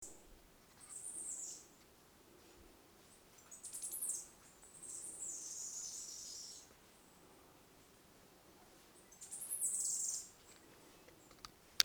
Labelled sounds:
Common Bush Tanager (Chlorospingus flavopectus)
- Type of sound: song
- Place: Chelemha Private Reserve, Alta Verapaz, Guatemala
- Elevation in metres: 2300
- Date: 2015-03-19 08:15